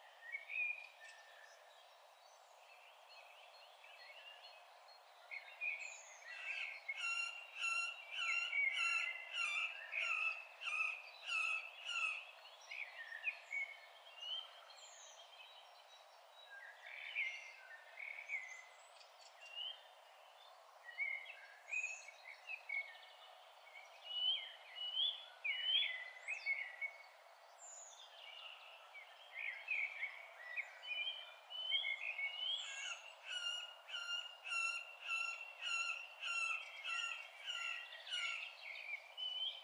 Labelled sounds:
Middle Spotted Woodpecker (Dendrocoptes medius)
- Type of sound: song